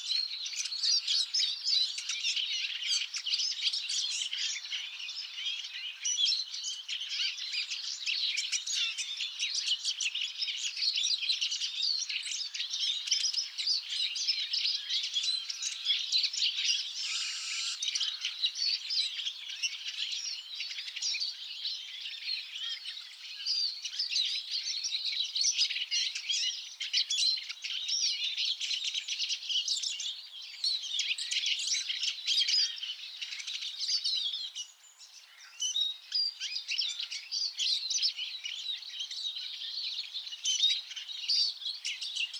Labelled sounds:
Eurasian Siskin (Spinus spinus)